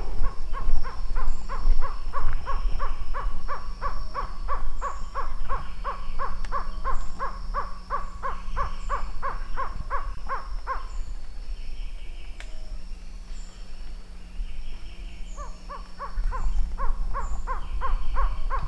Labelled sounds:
Slaty-tailed Trogon (Trogon massena)
- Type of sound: song